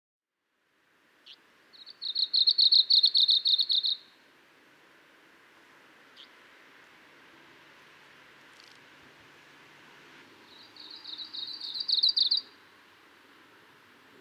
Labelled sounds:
Japanese Leaf Warbler (Phylloscopus xanthodryas)
- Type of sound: call, song
- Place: Mount Fuji north side, Japan
- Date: 2015-05-19 17:00